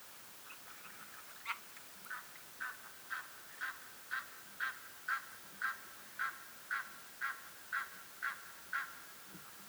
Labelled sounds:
Egyptian Goose (Alopochen aegyptiaca)
- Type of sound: call
- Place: Suedsee, Laupheim, Biberach, Tübingen, Baden-Württemberg, Germany
- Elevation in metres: 500
- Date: 2023-11-09 0:14